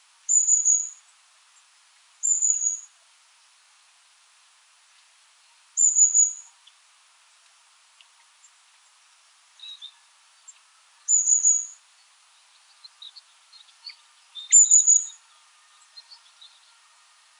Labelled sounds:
Long-tailed Tit (Aegithalos caudatus)
- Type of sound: call